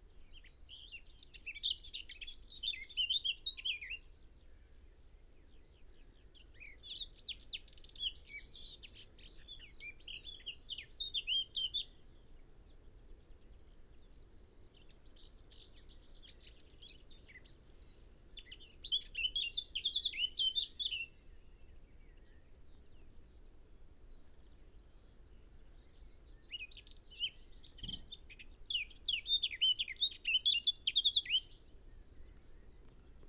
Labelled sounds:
Eurasian Blackcap (Sylvia atricapilla)
- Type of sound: song